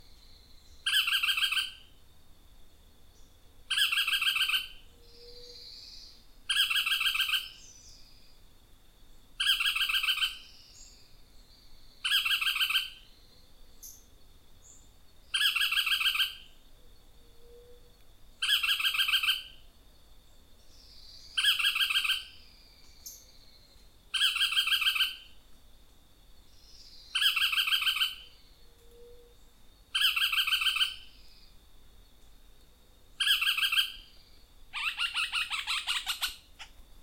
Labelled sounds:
White-eyed Foliage-gleaner (Automolus leucophthalmus)
- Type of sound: song
- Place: Botucatu, São Paulo, Brazil
- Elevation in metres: 850
- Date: 2018-05-26 08:00